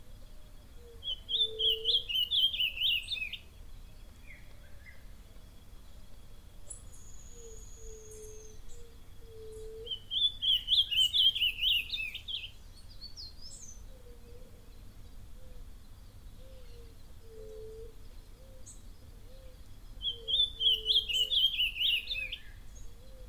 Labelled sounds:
Ultramarine Grosbeak (Cyanoloxia brissonii)
- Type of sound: song
- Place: Botucatu, São Paulo, Brazil
- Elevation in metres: 850
- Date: 2018-09-07 07:30